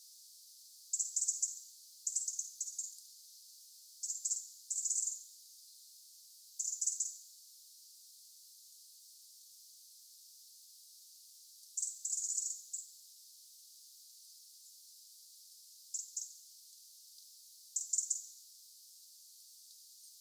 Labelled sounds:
European Robin (Erithacus rubecula)
- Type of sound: call
- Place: Tombeek Kerkstraat (near Overijse), Vlaams-Brabant, Vlaanderen, Belgium
- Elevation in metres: 50
- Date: 2020-10-04 06:00